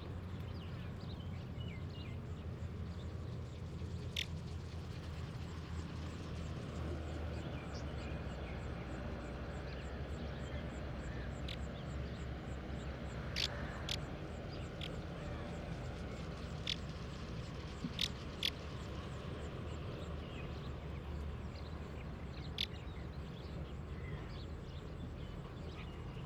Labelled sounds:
Pale Crag Martin (Ptyonoprogne obsoleta)
- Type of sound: flight call